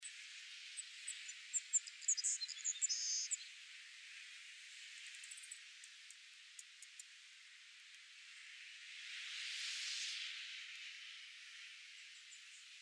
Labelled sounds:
Savannah Sparrow (Passerculus sandwichensis)
- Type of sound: call, song
- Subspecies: sanctorum
- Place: Isla San Benito Oeste, Baja California, Mexico
- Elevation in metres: 10
- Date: 2019-02-09 10:42